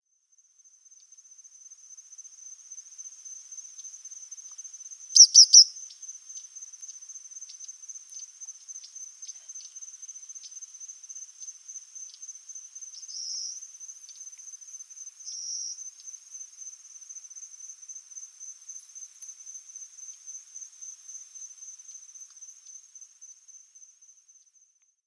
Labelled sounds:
Baikal Bush Warbler (Locustella davidi)
- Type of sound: call, subsong
- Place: Mae Ai, Mae Ai District, Chiang Mai, Thailand
- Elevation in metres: 440
- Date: 2021-12-25 18:00